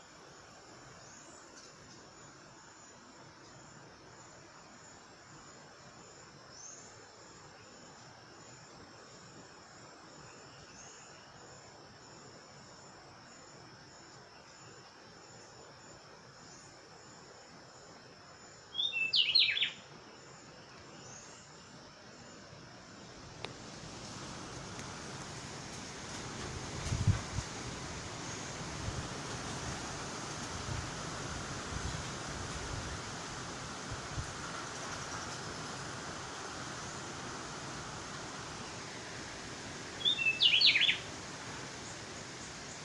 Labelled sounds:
Rufous-breasted Wren (Pheugopedius rutilus)
- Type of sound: song